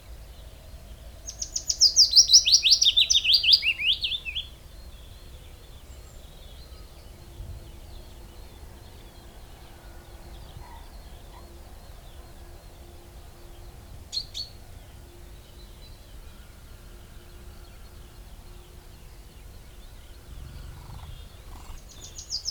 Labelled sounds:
Willow Warbler (Phylloscopus trochilus)
- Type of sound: song